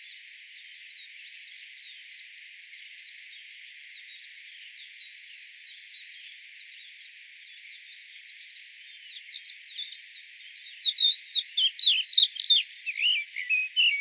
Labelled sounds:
Crested Lark (Galerida cristata)
- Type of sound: song